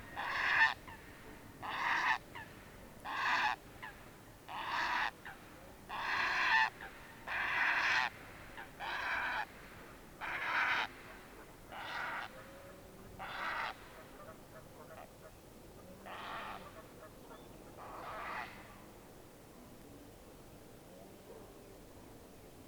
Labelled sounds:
Grey Heron (Ardea cinerea)
- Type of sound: alarm call, call
- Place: Westhay, Somerset, England, United Kingdom
- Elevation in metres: 0
- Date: 2020-05-14 21:45